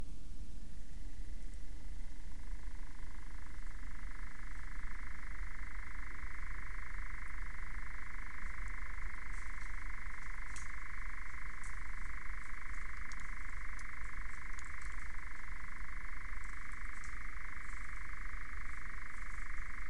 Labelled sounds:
European Nightjar (Caprimulgus europaeus)
- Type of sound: call, song
- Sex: male
- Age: adult
- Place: Bishops Wood, near Chipnall, Shropshire/Staffordshire, England, United Kingdom
- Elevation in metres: 140
- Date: 2020-05-27 03:00
- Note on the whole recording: Song, wing clap and call